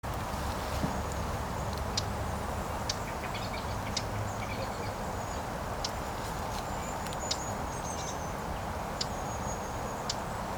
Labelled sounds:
Lesser Whitethroat (Curruca curruca)
- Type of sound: call
- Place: Cheboksary, gorod Cheboksary, Республика Чувашская - Чувашия, Russian Federation
- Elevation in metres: 190
- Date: 2016-10-01 10:00